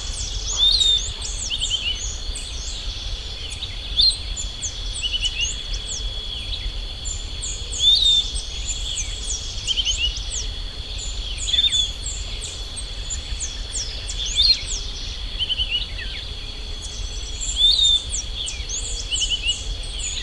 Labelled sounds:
Piratic Flycatcher (Legatus leucophaius)
- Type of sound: song